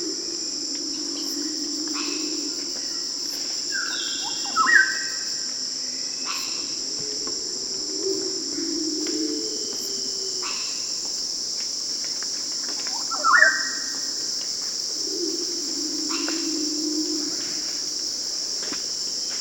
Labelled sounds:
Dusky-brown Oriole (Oriolus phaeochromus)
- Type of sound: song